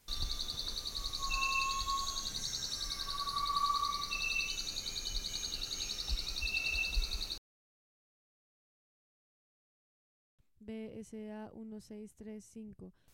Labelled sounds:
White-throated Tinamou (Tinamus guttatus)
- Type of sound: song
- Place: PNN Chiribiquete, Solano, Caquetá, Colombia
- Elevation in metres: 350
- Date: 2000-01-01